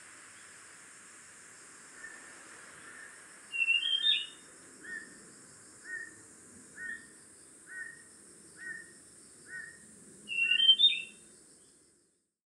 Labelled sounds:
Ryukyu Flycatcher (Ficedula owstoni)
- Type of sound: song